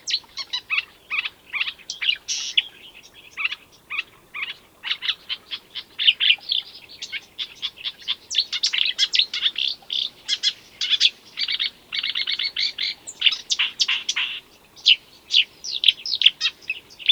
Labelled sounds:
Marsh Warbler (Acrocephalus palustris)
- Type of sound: song